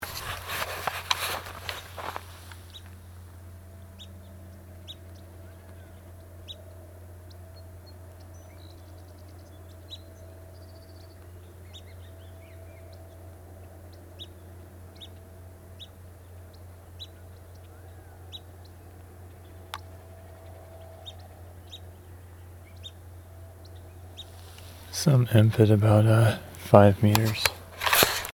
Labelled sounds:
Hammond's Flycatcher (Empidonax hammondii)
- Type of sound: call
- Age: adult
- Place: Palo Verde Ecological Reserve, Riverside County, California, United States
- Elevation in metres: 90
- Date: 2021-04-28 06:00
- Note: About 10m away in planted mesquite near river